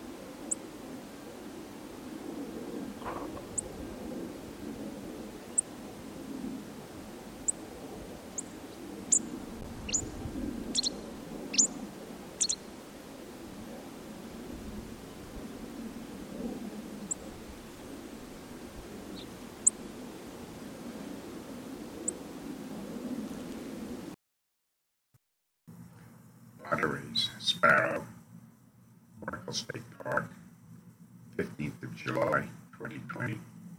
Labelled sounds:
Botteri's Sparrow (Peucaea botterii)
- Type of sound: call